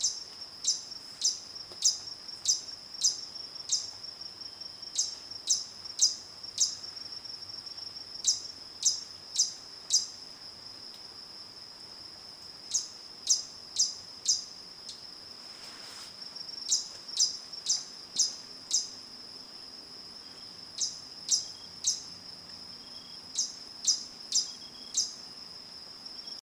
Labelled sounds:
Brown Violetear (Colibri delphinae)
- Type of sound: song